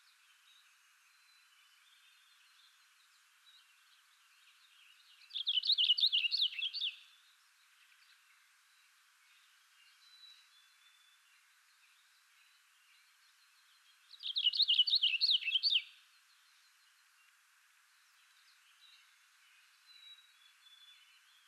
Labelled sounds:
Cassin's Finch (Haemorhous cassinii)
- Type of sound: song